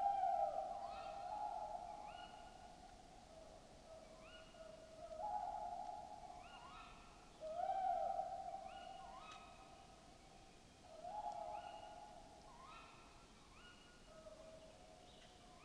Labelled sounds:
Tawny Owl (Strix aluco)
- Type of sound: song